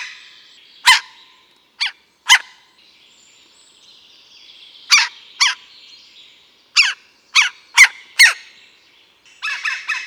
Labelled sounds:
European Green Woodpecker (Picus viridis)
- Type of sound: begging call